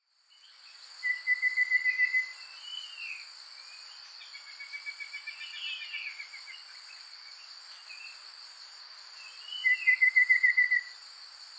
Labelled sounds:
Buff-chested Babbler (Cyanoderma ambiguum)
- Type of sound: song
- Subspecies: adjunctum
- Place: Tad Thong, Luang Prabang, Laos
- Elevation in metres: 440
- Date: 2021-08-07 08:00
- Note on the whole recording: Seen only briefly; ID based on song + range. Also an unknown song (slow staccato in distance) starting at 0:03 - suggestions welcome